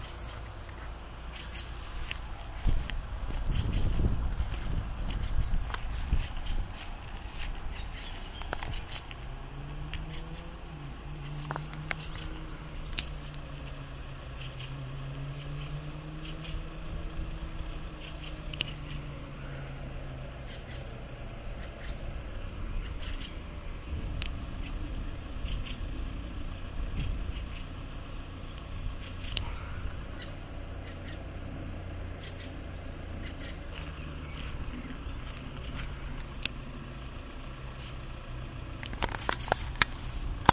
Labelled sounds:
Fieldfare (Turdus pilaris)
- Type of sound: begging call, call
- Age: adult, nestling
- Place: Gmina Kęty (near Kęty), Powiat oświęcimski, Małopolskie, Poland
- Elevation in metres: 280
- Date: 2021-05-16 17:15
- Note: on a tree by the road